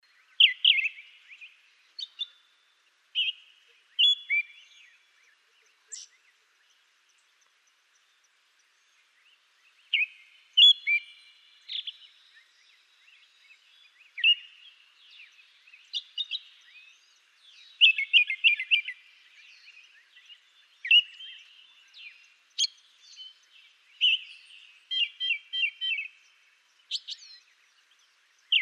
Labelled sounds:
Black Thrush (Turdus infuscatus)
- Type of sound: song
- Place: Campamento El Triunfo, Chiapas, Mexico
- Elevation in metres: 1900
- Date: 2015-03-23 06:51
- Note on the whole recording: 2nd recording of this bird, the other at 06:47 (calling it No 2 for that morning)